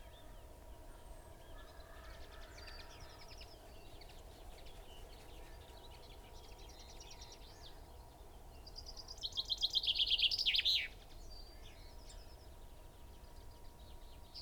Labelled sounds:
Common Chaffinch (Fringilla coelebs)
- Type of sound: song